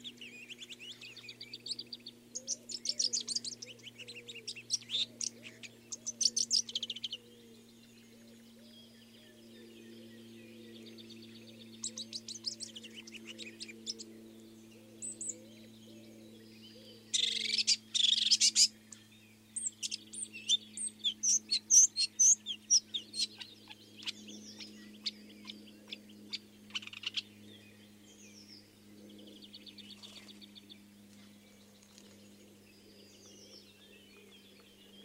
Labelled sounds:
Red-backed Shrike (Lanius collurio)